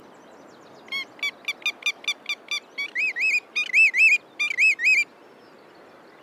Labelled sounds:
Willet (Tringa semipalmata)
- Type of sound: call, song
- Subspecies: semipalmata
- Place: Allen's Pond Wildlife Sanctuary, Westport, Bristol County, Massachusetts, United States
- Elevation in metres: 0
- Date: 2010-05-08